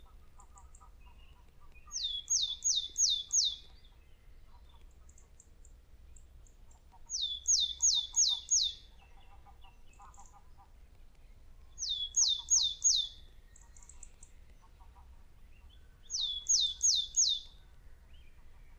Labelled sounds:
Willow Tit (Poecile montanus)
- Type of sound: song
- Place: Oder-Spree (near Spreenhagen), Brandenburg, Germany
- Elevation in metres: 40
- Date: 2021-04-04 06:25